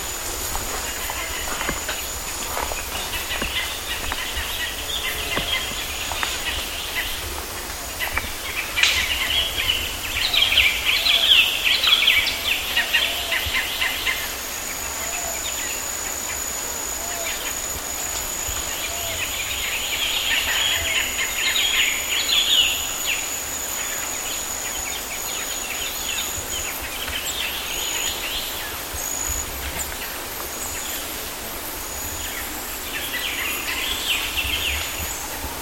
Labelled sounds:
Rufous-bellied Triller (Lalage aurea)
- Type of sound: call, song
- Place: Weda, Central Halmahera, North Maluku, Indonesia
- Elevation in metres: 80
- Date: 2013-09-16 16:00